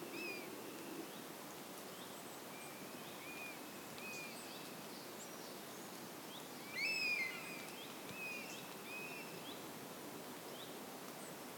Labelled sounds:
European Honey Buzzard (Pernis apivorus)
- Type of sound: call